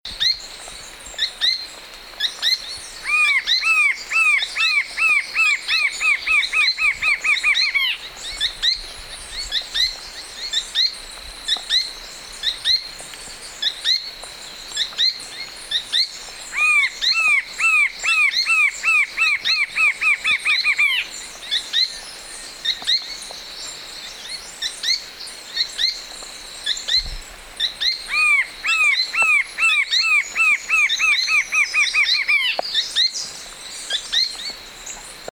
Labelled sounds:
Rufous-capped Antshrike (Thamnophilus ruficapillus)
- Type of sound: song
- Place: Sacramento Alto, La Paz, BO, Bolivia
- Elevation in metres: 2500
- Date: 2019-10-02 15:10
- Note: after playback XC505952 which was taken from same birds, a few minutes earlier, they got more excited and song more frequently